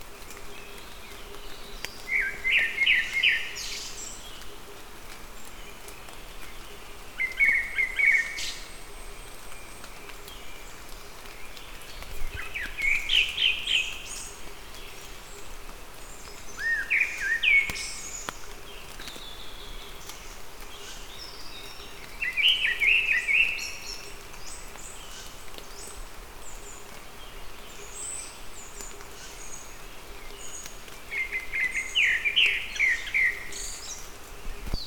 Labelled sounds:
Grey-backed Thrush (Turdus hortulorum)
- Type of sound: song